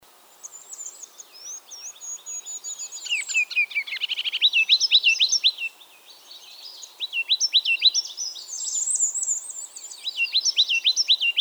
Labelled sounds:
Ruby-crowned Kinglet (Corthylio calendula)
- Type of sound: call, song
- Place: Tourbières de Saint-Just-de-Bretenières, Montmagny, Québec, Canada
- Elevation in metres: 360
- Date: 2017-05-21 07:21